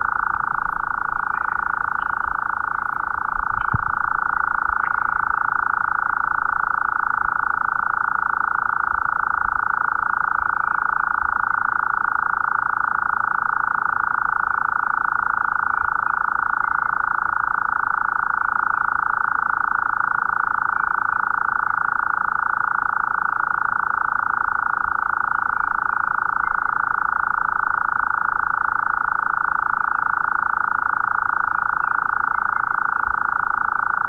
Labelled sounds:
Rufous-cheeked Nightjar (Caprimulgus rufigena)
- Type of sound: song